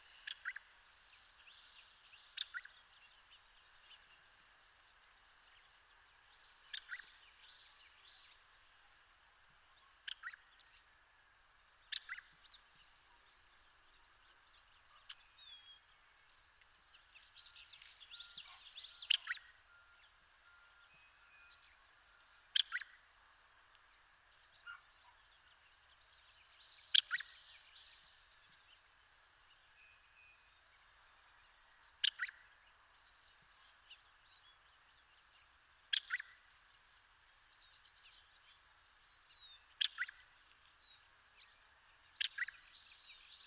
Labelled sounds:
Groove-billed Ani (Crotophaga sulcirostris)
- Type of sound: song